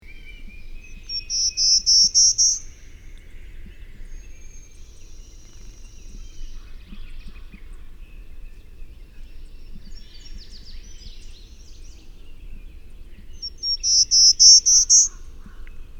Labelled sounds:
Prairie Warbler (Setophaga discolor)
- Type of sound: song
- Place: Buffalo Creek, Ouachita NF, Scott Co., Arkansas, United States
- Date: 2009-04-28 10:00